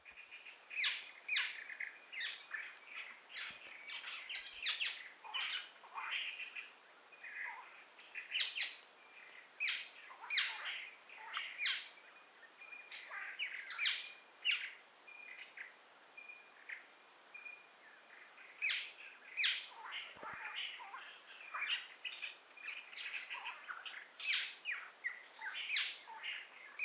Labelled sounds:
Red-billed Helmetshrike (Prionops caniceps)
- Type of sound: call
- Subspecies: harterti
- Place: Forêt de la Lama, Benin
- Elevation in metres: 70
- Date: 2016-12-04 12:00
- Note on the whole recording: Probably same small group as XC345106; several call types. This ssp. sometimes considered to be part of Rufous-bellied Helmetshrike, P. rufiventer (e.g. Borrow & Demey)